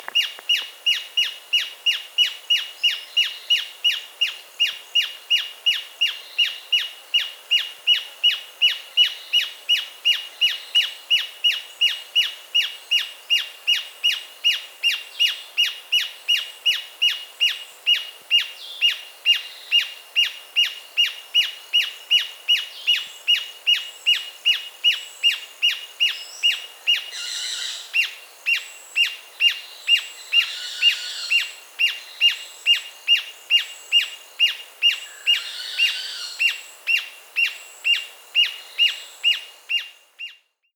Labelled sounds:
Rufous-tailed Jacamar (Galbula ruficauda)
- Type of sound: call
- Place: Mana Dulce, Cundinamarca, Colombia
- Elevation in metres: 380
- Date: 2020-04-15 17:30
- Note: same ind. as XC552729